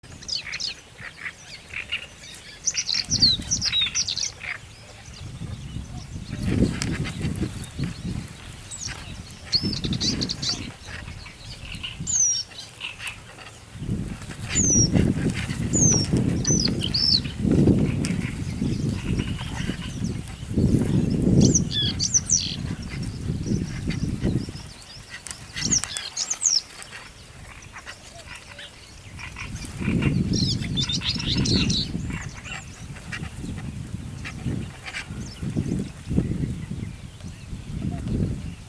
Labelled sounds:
Bluethroat (Luscinia svecica)
- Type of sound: song
- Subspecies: pallidogularis
- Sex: male
- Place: Dombarovsky District, Orenburgskaya oblast, Russian Federation
- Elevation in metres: 280
- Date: 2014-05-18 06:30